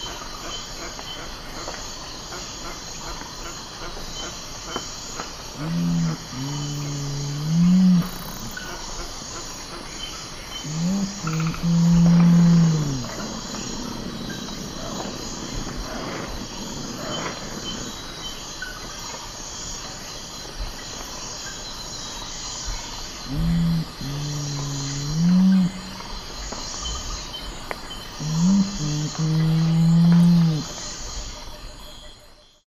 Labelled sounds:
Salvin's Curassow (Mitu salvini)
- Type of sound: song